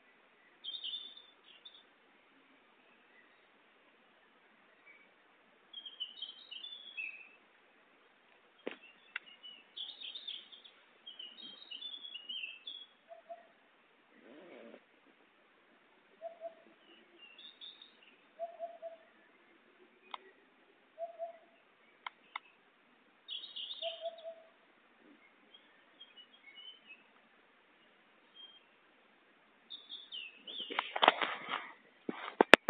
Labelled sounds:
Eurasian Hoopoe (Upupa epops)
- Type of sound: call